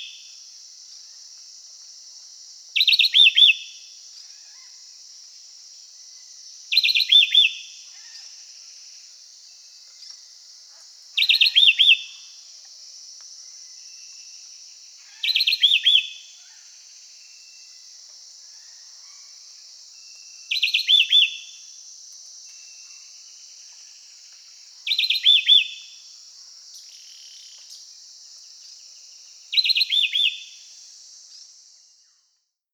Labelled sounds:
White-breasted Wood Wren (Henicorhina leucosticta)
- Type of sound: song